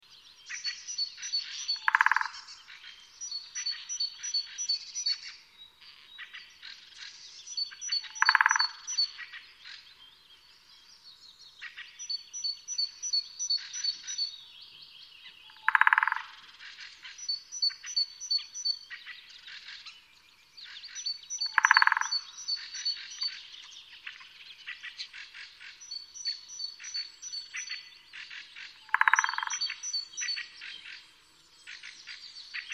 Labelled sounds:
Great Spotted Woodpecker (Dendrocopos major)
- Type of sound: drumming
- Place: Källedalen, Fröstorp, Tibro, Västergötland, Sweden
- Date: 2006-05-07